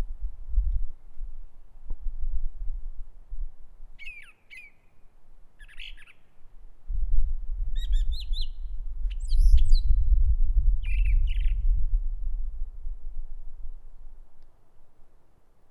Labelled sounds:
Brown Thrasher (Toxostoma rufum)
- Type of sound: song